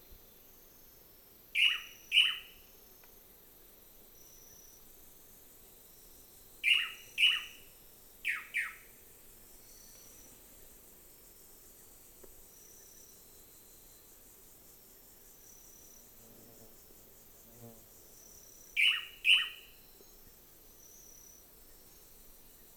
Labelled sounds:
Blue Manakin (Chiroxiphia caudata)
- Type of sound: song